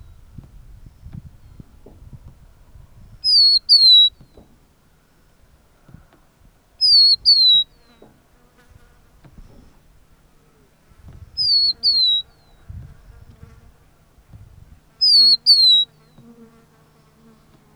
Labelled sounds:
Rufous-naped Lark (Mirafra africana)
- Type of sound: call